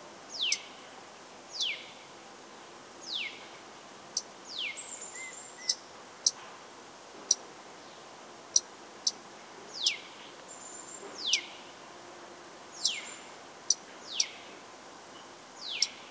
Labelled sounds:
Fire-breasted Flowerpecker (Dicaeum ignipectus)
- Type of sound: call
- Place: Heilongtan Park, Lijiang, Yunnan, China
- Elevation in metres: 2400
- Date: 2021-07-09 12:41